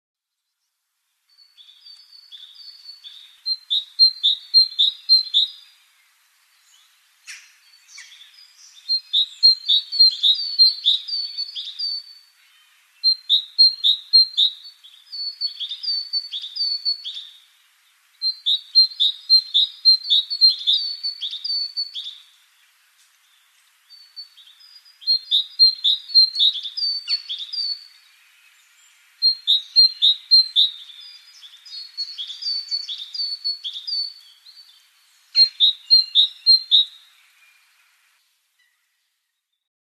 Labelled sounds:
Great Tit (Parus major)
- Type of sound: call, song
- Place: Berlare, East Flanders, Flemish Region, Belgium
- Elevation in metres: 0
- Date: 2007-03-16 16:00
- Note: Locatie: kasteelbos Uitbergen